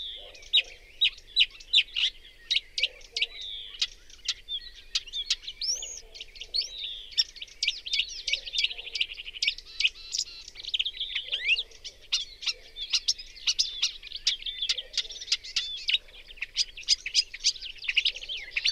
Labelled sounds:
Marsh Warbler (Acrocephalus palustris)
- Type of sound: song